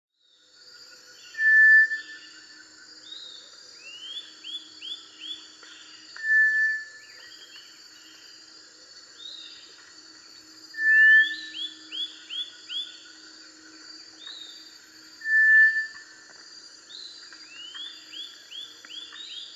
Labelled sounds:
Cinereous Tinamou (Crypturellus cinereus)